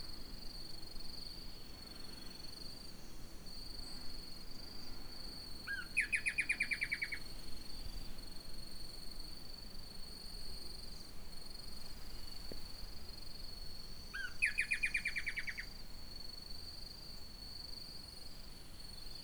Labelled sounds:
Blackish Antbird (Cercomacroides nigrescens)